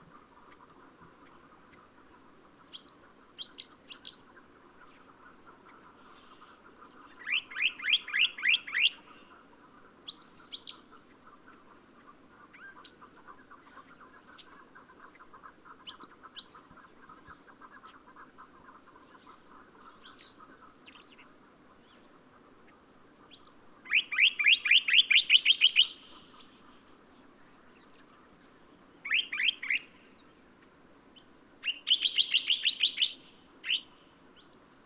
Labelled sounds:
Eastern Rock Nuthatch (Sitta tephronota)
- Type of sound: song